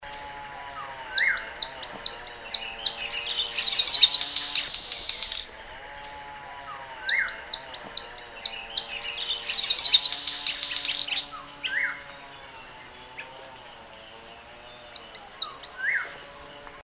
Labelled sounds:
Vieillot's Black Weaver (Ploceus nigerrimus)
- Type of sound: song
- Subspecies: nigerrimus
- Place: Mankon Sacred Forest, Mankon, Cameroon
- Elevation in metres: 1300
- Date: 2012-04-03